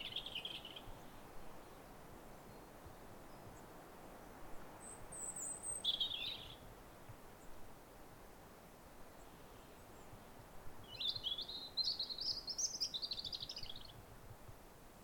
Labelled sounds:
European Robin (Erithacus rubecula)
- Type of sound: song